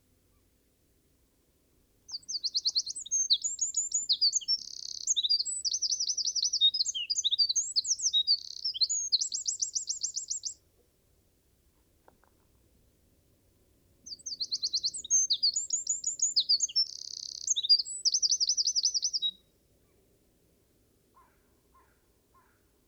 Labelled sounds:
Eurasian Wren (Troglodytes troglodytes)
- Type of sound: song